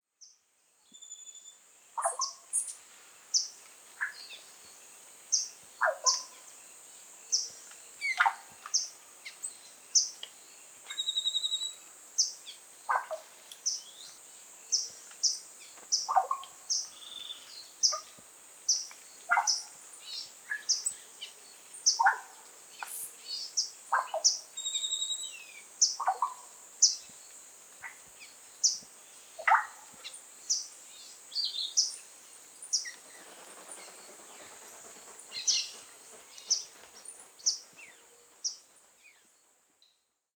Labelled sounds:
Crested Oropendola (Psarocolius decumanus)
- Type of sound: song
- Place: Bayano Ecolodge, Lake Bayano, Panama
- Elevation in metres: 70
- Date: 2023-12-21 10:23